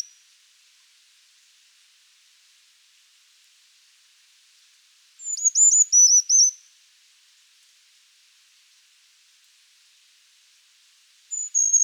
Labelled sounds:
Small Niltava (Niltava macgrigoriae)
- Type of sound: song